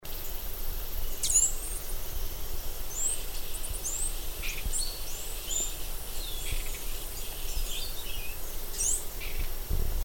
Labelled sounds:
Swallow Tanager (Tersina viridis)
- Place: Parque Nacional Itatiaia (Hotel Simon), Rio de Janeiro, Brazil
- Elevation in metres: 1080
- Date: 2004-02-22